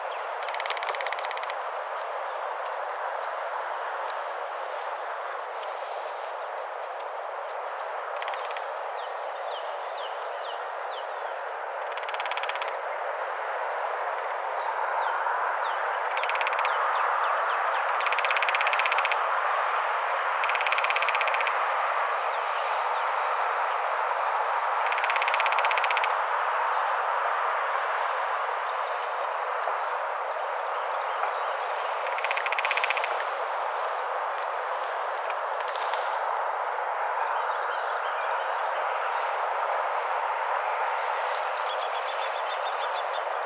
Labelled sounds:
Downy Woodpecker (Dryobates pubescens)
- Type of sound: drumming
- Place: Ernest L. Oros Park (near Woodbridge Township), Middlesex County, New Jersey, United States
- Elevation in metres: 0
- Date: 2022-03-15 07:30